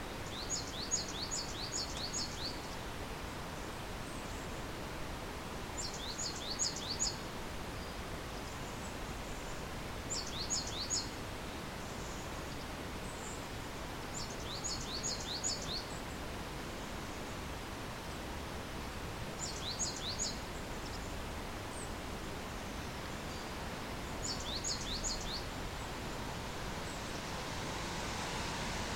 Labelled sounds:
Coal Tit (Periparus ater)
- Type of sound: song
- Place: Great Britain (near Hemel Hempstead), Hertfordshire, England, United Kingdom
- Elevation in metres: 100
- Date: 2020-11-08 07:40